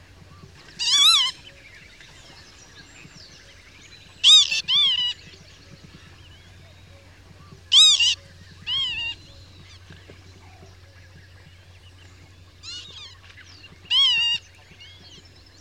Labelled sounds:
Northern Lapwing (Vanellus vanellus)
- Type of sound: call
- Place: Lexmond, Vijfheerenlanden, Utrecht, Netherlands
- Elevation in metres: 0
- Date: 2021-06-06 9:00
- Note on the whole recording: Calling from the ground and acting sometimes agressive against another lapwing